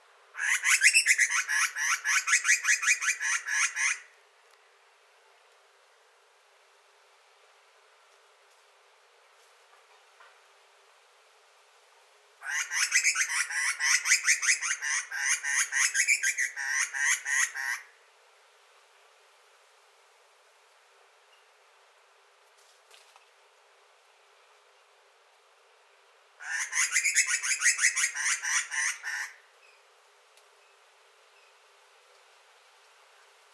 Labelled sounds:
Grey Butcherbird (Cracticus torquatus)